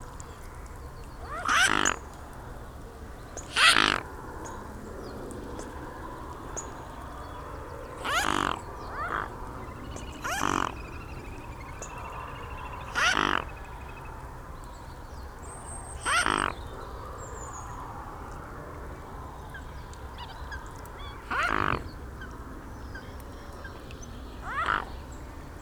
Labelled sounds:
Mute Swan (Cygnus olor)
- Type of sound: alarm call
- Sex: male
- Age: adult
- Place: near Capheaton, Northumberland, England, United Kingdom
- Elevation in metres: 190
- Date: 2009-04-12 08:30
- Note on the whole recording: alarm snort to presence of recordist